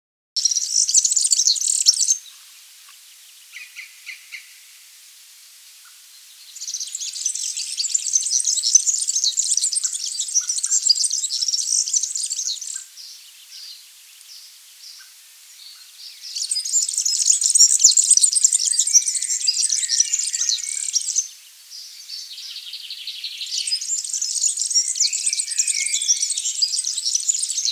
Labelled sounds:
European Serin (Serinus serinus)
- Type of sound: song
- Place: Eppan, Bozen, Trentino-Alto Adige, Italy
- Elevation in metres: 550
- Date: 2013-05-23 05:19